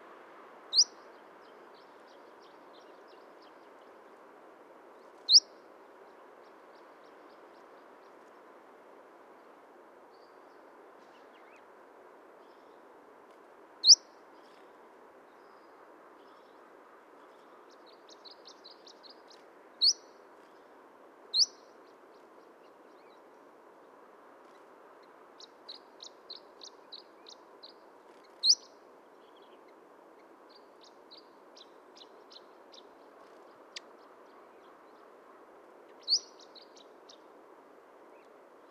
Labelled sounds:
Canary Islands Chiffchaff (Phylloscopus canariensis)